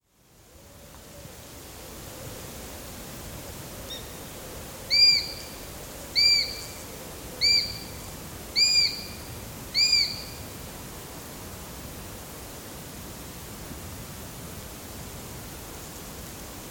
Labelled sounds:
Eurasian Sparrowhawk (Accipiter nisus)
- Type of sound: begging call, call
- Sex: female
- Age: juvenile
- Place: Ruotila, Kouvola, Kymenlaakso, Finland
- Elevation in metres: 60
- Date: 2020-08-02 16:25